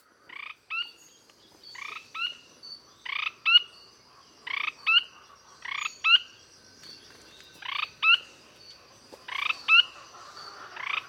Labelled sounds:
Chestnut-throated Spinetail (Synallaxis cherriei)
- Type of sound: song
- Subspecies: saturata
- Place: Waqanki Lodge, Peru
- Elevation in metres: 1000
- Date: 2022-11-12 06:30